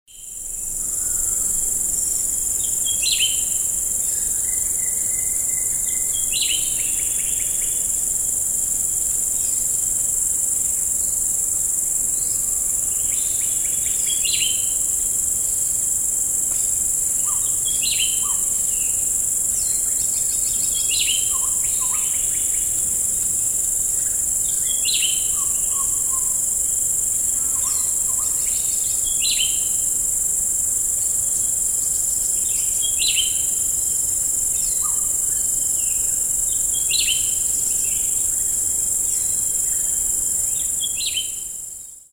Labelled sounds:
Blue-winged Leafbird (Chloropsis moluccensis)
- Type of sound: call
- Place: Sungai Mahkam, Berau District, East Kalimantan, Indonesia
- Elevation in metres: 100
- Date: 2007-05-25 16:20
- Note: Calls of a male